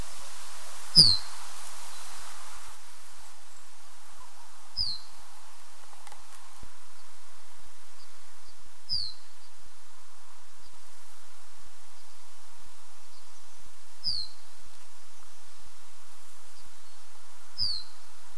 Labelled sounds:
Pine Bunting (Emberiza leucocephalos)
- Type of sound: call
- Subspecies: leucocephalos
- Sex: male
- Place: Ulan-Ude, gorod Ulan-Ude, Buryatiya Republits, Russian Federation
- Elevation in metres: 600
- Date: 2008-06-02 07:00